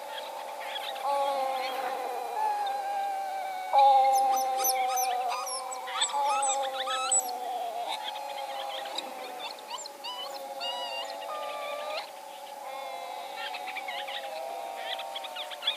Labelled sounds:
Desertas Petrel (Pterodroma deserta)